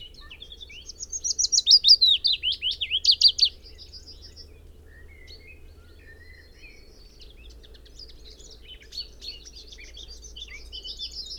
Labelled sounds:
Willow Warbler (Phylloscopus trochilus)
- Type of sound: song